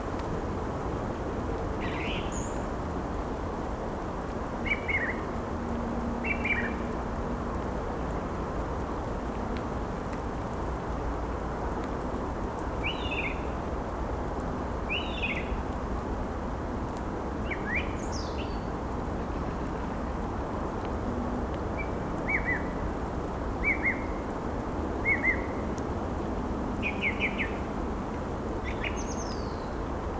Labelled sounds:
Song Thrush (Turdus philomelos)
- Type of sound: song